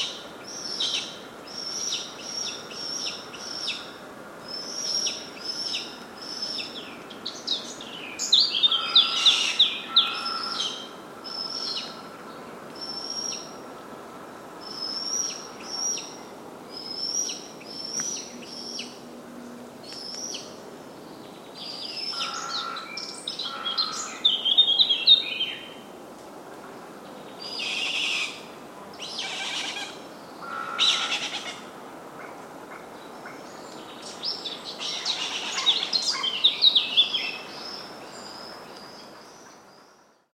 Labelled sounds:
Black Kite (Milvus migrans)